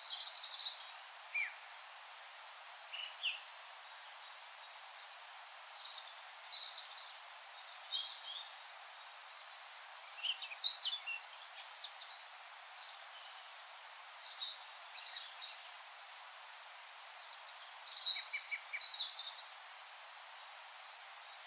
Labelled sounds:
Song Thrush (Turdus philomelos)
- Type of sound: song